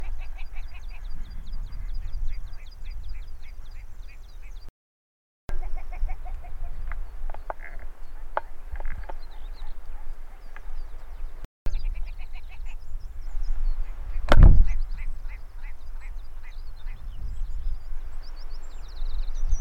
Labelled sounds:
Willow Ptarmigan (Lagopus lagopus)
- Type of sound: song
- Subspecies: scotica
- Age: adult
- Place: Sally Gap, Ireland
- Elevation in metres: 500
- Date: 2021-05-30 06:30